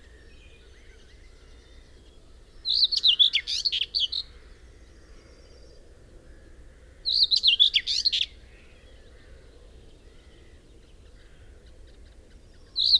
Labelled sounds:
Common Whitethroat (Curruca communis)
- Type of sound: song